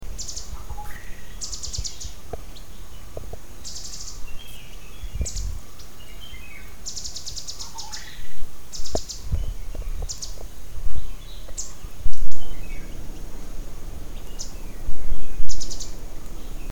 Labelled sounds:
Grey-headed Canary-flycatcher (Culicicapa ceylonensis)
- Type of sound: call
- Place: Munnar, Kerala, India
- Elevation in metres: 1500
- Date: 2010-01-15